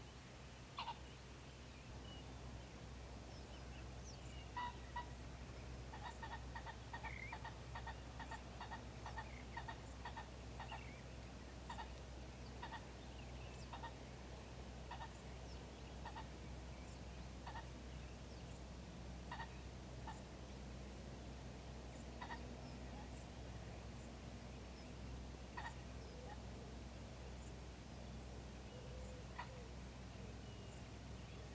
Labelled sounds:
Common Pheasant (Phasianus colchicus)
- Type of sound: call, song
- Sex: male
- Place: Carolles, Manche, Normandie, France
- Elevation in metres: 40
- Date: 2021-09-06 12:00